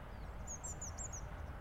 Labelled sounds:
Eurasian Blue Tit (Cyanistes caeruleus)
- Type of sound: call
- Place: Alt Camp (near El Pla de Santa Maria), Tarragona, Catalunya, Spain
- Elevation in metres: 320
- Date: 2020-11-15 13:30